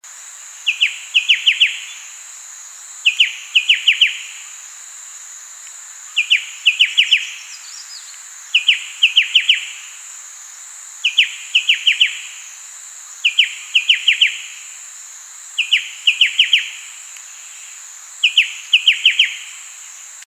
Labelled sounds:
Dalat Shrike-babbler (Pteruthius annamensis)
- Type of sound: song
- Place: Mount Lang Bian, Vietnam
- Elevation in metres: 1800
- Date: 2009-02-19